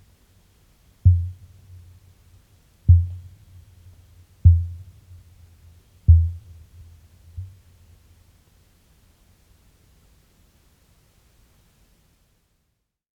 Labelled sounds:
Emu (Dromaius novaehollandiae)
- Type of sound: drumming